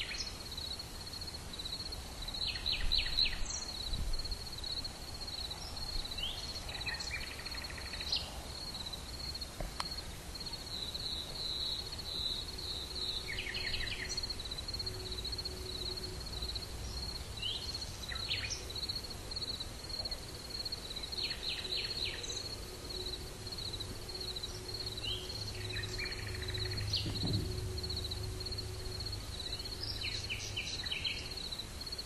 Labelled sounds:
Common Nightingale (Luscinia megarhynchos)
- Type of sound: song